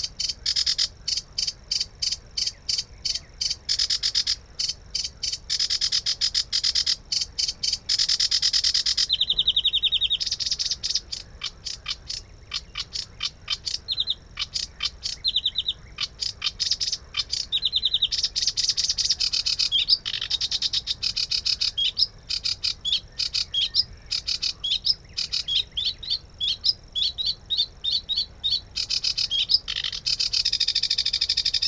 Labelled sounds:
Sedge Warbler (Acrocephalus schoenobaenus)
- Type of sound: song